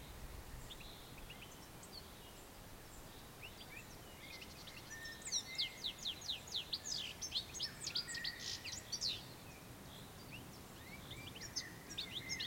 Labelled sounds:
European Goldfinch (Carduelis carduelis)
- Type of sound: song